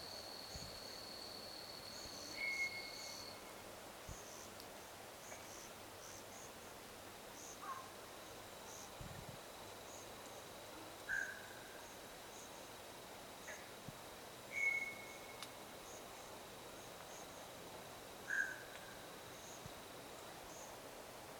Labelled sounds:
Yellow-breasted Chat (Icteria virens)
- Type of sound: call